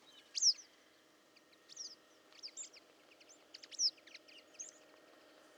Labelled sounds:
Western Yellow Wagtail (Motacilla flava)
- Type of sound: flight call
- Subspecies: flavissima
- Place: Île-de-Sein, Finistère, Bretagne, France
- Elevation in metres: 0
- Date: 2020-08-31 07:00